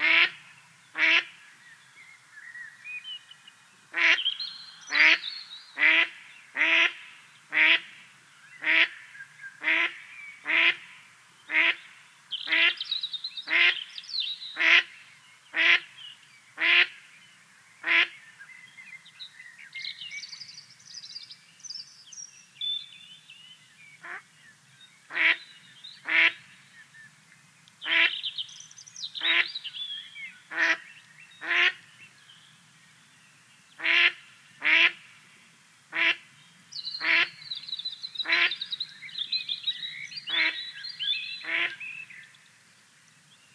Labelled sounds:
Mallard (Anas platyrhynchos)
- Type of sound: call